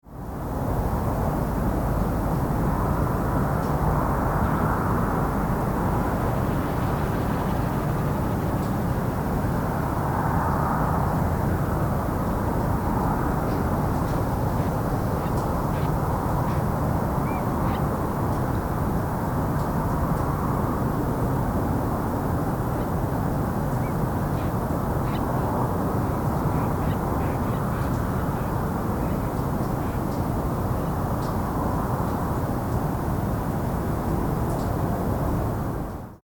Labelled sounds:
Common Snipe (Gallinago gallinago)
- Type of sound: flight call, nocturnal flight call
- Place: Pihlajamäki, Helsinki, Uusimaa, Finland
- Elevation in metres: 40
- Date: 2019-09-02 02:09